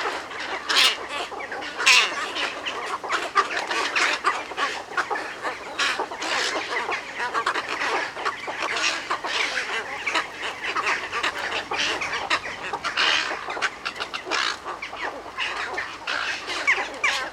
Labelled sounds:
Western Cattle Egret (Bubulcus ibis)